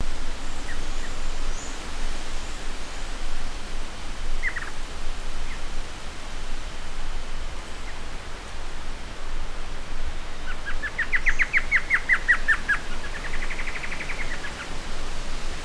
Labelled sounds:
Large-billed Antwren (Herpsilochmus longirostris)
- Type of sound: call, song
- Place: Estancia Sehuencoma, Bolivia
- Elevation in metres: 170
- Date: 2015-09-11 09:41
- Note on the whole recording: A pair in open understory of a Motacu palm forest island. Male in foreground, female in background. Toward the end of the recording male flew to female. Some wind noise